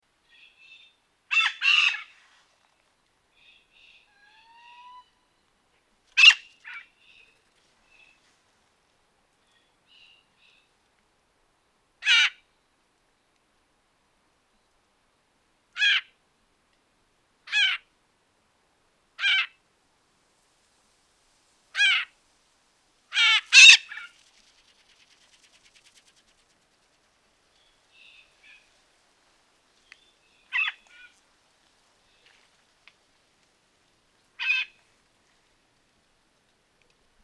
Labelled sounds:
Golden-plumed Parakeet (Leptosittaca branickii)
- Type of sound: call
- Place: Acanama, Loja, Ecuador
- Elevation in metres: 3000
- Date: 2013-02-02 12:15
- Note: natural vocalizations; calls from a single bird perched near the canopy of somewhat stunted temperate forest